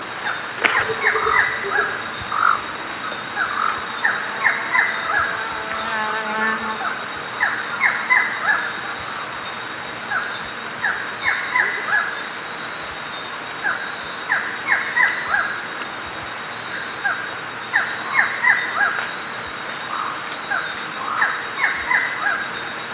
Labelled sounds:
Blackish Nightjar (Nyctipolus nigrescens)
- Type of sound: song
- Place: El Pauji road, Bolivar, Venezuela
- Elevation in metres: 750
- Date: 2002-07-31 05:30
- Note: ID certainty 90%. (Archiv. tape 156 side A track 47 seq. D)